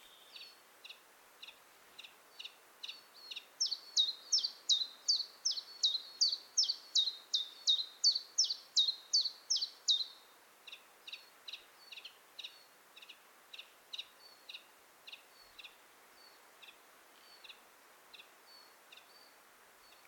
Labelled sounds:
Common Chiffchaff (Phylloscopus collybita)
- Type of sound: song